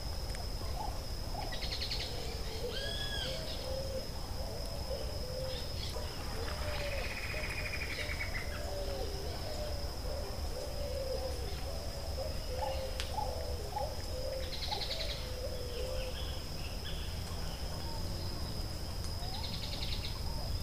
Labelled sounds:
Black-capped Antwren (Herpsilochmus atricapillus)